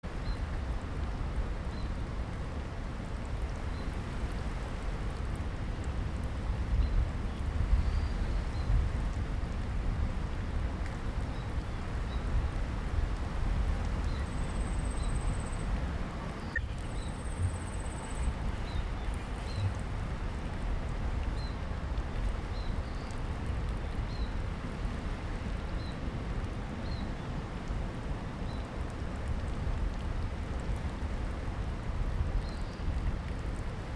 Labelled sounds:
Scaly-breasted Munia (Lonchura punctulata)
- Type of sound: call
- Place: Puerto Plata, Dominican Republic
- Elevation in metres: 60
- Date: 2015-01-19 09:30